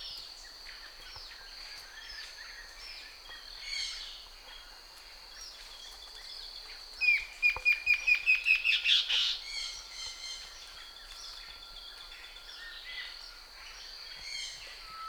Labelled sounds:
Spix's Warbling Antbird (Hypocnemis striata)
- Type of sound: song